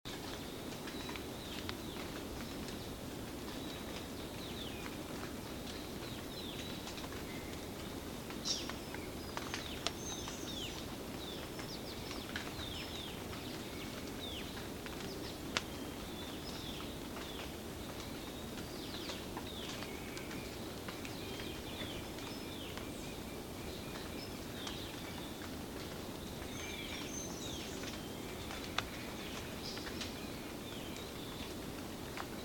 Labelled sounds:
White-capped Tanager (Sericossypha albocristata)
- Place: Vereda Carrizal, Sisavita, Colombia
- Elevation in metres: 2150
- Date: 2002-04-02